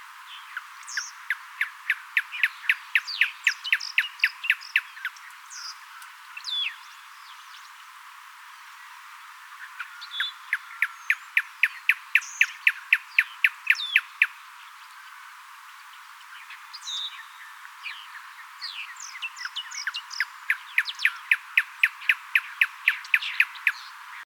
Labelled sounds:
Elegant Crescentchest (Melanopareia elegans)
- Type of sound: song